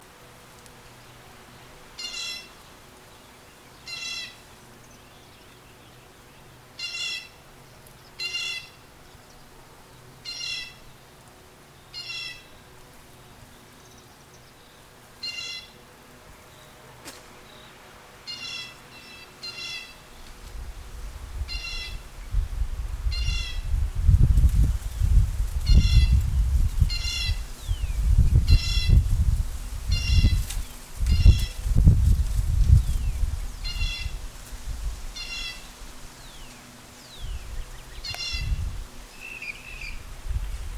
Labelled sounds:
Blue Jay (Cyanocitta cristata)
- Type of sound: call
- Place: Sugar Land, Fort Bend County, Texas, United States
- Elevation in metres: 20
- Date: 2015-03-25 16:57
- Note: Bird perched in a branch approximately to a height of 4 meters (13.3 feet) above the floor